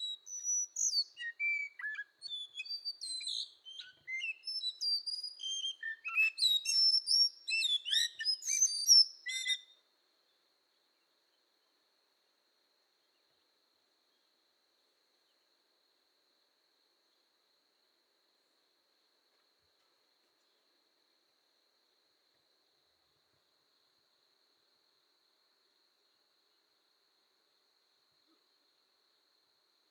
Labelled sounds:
Blue Whistling Thrush (Myophonus caeruleus)